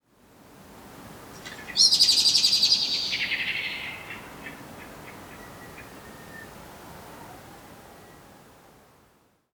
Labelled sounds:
Common Blackbird (Turdus merula)
- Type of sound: alarm call
- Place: Urbanização Mato Santo Espírito, Tavira, Faro, Portugal
- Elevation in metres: 30
- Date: 2021-10-17 06:26